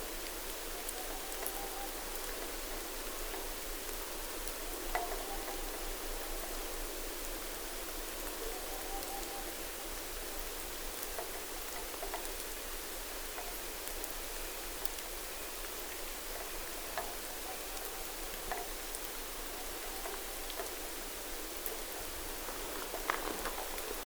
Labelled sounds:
Boreal Owl (Aegolius funereus)
- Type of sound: song